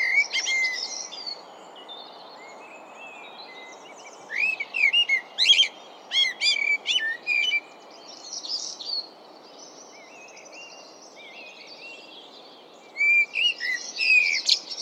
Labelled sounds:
Common Blackbird (Turdus merula)
- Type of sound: song